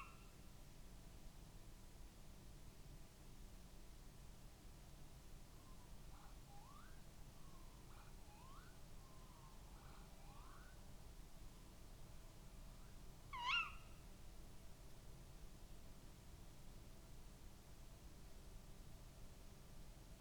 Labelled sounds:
Tawny Owl (Strix aluco)